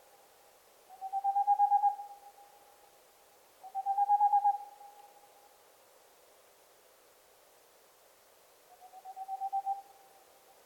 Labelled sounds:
Boreal Owl (Aegolius funereus)
- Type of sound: song